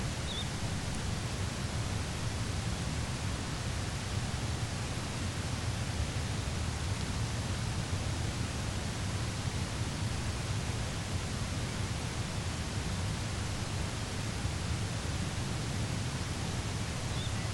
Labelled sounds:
Eurasian Whimbrel (Numenius phaeopus)
- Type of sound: nocturnal flight call